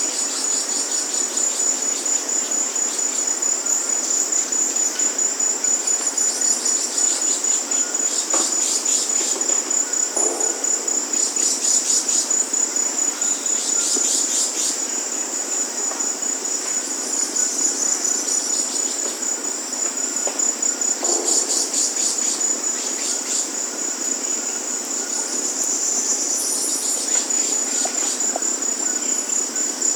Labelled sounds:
Rufous-backed Stipplethroat (Epinecrophylla haematonota)